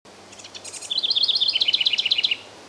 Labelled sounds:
House Wren (Troglodytes aedon)
- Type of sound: song
- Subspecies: parkmanii
- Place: Lundbreck Falls, AB, Canada
- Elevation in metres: 1300
- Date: 2012-05-22 09:00